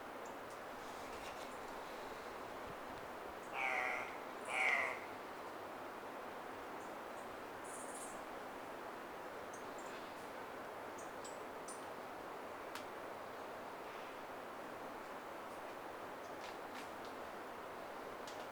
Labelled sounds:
Andean Cock-of-the-rock (Rupicola peruvianus)
- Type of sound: song